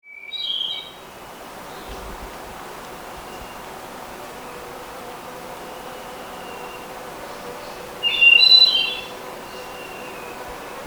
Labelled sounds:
Ruddy-capped Nightingale-Thrush (Catharus frantzii)
- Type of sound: song
- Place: Cusuco National Park, Honduras
- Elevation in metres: 1943
- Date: 2015-07-24 10:15
- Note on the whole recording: Probably the same individual as XC286560, definitely the same as XC286563. Some mosquito disturbance on mic